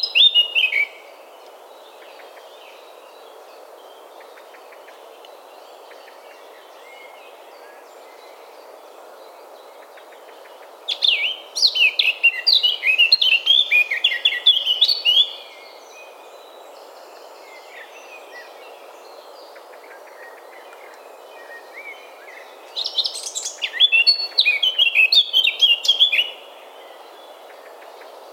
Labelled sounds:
Eurasian Blackcap (Sylvia atricapilla)
- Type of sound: song